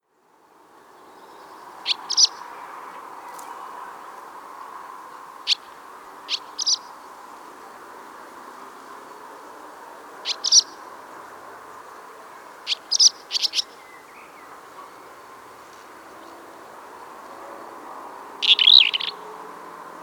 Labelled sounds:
Eastern Black-eared Wheatear (Oenanthe melanoleuca)
- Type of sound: call, song
- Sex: male
- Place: Monte Loffa, Lessinia, Verona, Veneto, Italy
- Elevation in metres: 1000
- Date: 2013-06-02 16:00
- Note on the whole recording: CLICK FOR PICTURE